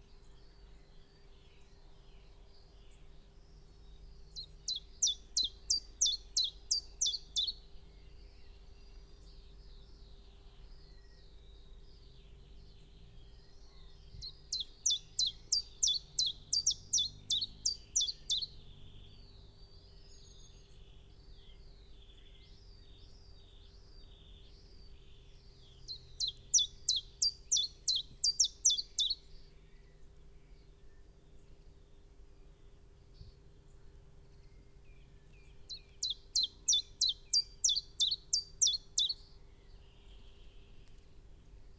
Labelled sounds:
Common Chiffchaff (Phylloscopus collybita)
- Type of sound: song